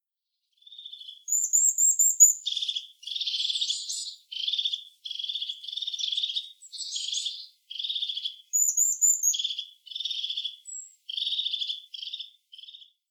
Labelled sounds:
European Crested Tit (Lophophanes cristatus)
- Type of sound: call, song
- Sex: male
- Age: adult
- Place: Essen-Werden, Ruhrgebiet, Nordrhein-Westfalen, Germany
- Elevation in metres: 90
- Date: 2013-01-26 13:37